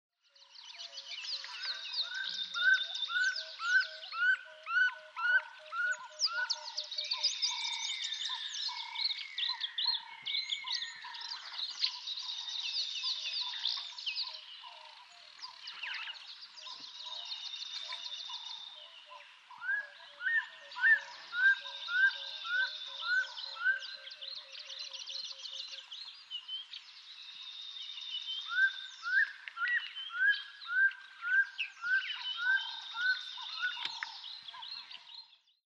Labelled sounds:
Common Scimitarbill (Rhinopomastus cyanomelas)
- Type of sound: song
- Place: Mkhuze Game Reserve, Kwazulu-Natal, South Africa
- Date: 2014-11-03 10:00